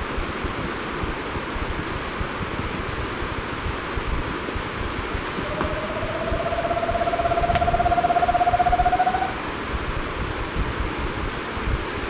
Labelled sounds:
Giant Antpitta (Grallaria gigantea)
- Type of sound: song